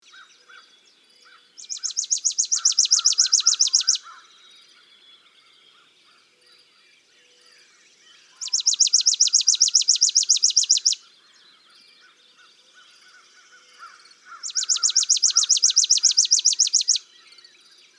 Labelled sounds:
Chipping Sparrow (Spizella passerina)
- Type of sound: song
- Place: Afton State Park, Washington County, Minnesota, United States
- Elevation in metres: 240
- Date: 2016-06-05 5:04
- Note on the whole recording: Singing from a small Ash tree in the middle of hilltop grassland surrounded by woodland. It was still dark so I couldn't get a good view of the bird. At the time I wasn't sure what it was, but I think it must be a slow trill from a chipping sparrow. 80% certainty